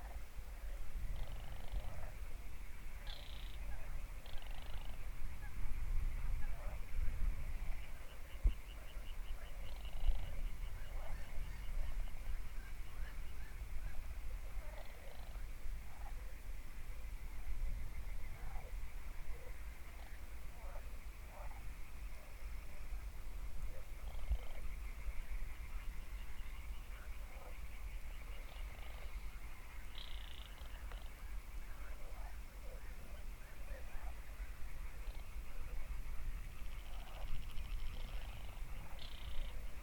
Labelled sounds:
Baillon's Crake (Zapornia pusilla)
- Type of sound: song